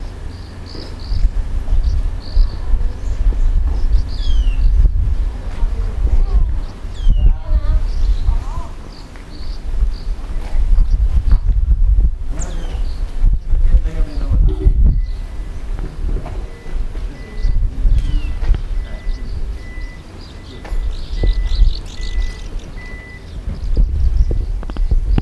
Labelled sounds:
Asian House Martin (Delichon dasypus)
- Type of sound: flight call
- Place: Xiulin Township, Hualien County, Taiwan
- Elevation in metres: 3100
- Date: 2022-08-30 12:44